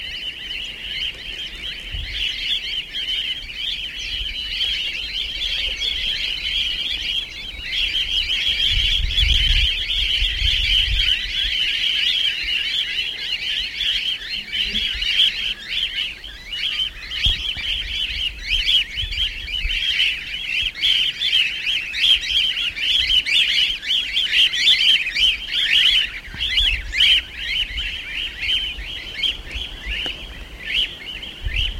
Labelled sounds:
Cockatiel (Nymphicus hollandicus)
- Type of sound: call
- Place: 30 km N of Deniliquin, NSW, Australia
- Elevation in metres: 30
- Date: 2000-01-02
- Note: Previously published on AVoCet as AV5352. Certainty: 100%. ID determined by: seen. GPS: GeoHack